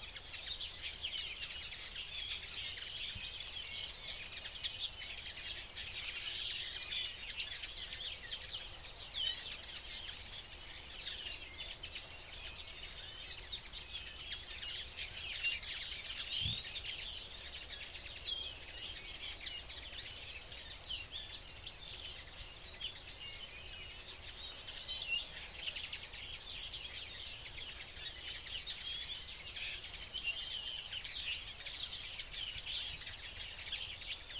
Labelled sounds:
Common Linnet (Linaria cannabina)